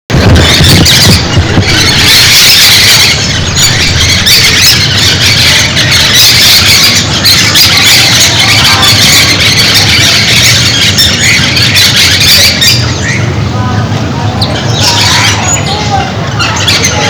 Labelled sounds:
Painted Parakeet (Pyrrhura picta)
- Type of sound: call, flight call
- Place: San Bernardino, Libertador, Capital District, Venezuela
- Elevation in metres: 1500
- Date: 2024-01-06 11:00